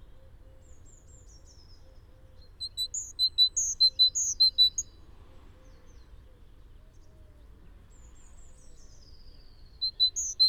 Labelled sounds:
Great Tit (Parus major)
- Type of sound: call